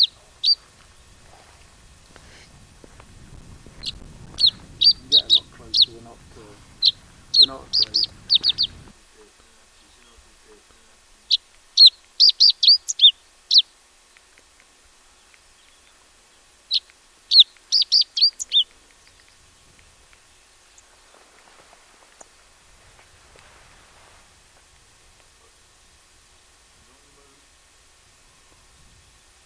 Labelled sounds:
Tibetan Bunting (Emberiza koslowi)
- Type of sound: song